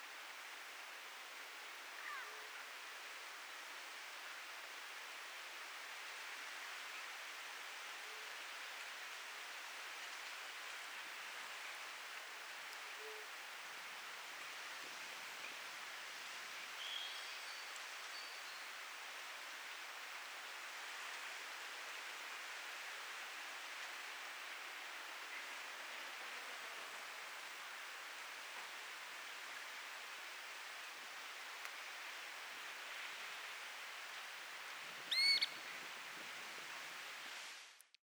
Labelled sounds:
Cliff Flycatcher (Hirundinea ferruginea)
- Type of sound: call